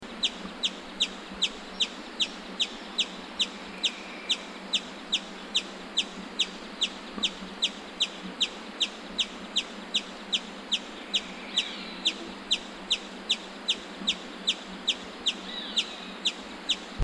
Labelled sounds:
Sombre Hummingbird (Eupetomena cirrochloris)
- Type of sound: song
- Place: FEENA, Rio Claro, São Paulo, Brazil
- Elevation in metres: 600
- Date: 2012-06-13 10:00